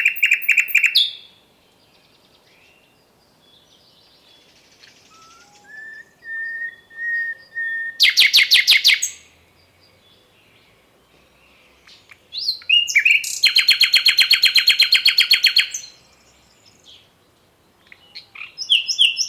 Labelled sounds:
Common Nightingale (Luscinia megarhynchos)
- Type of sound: song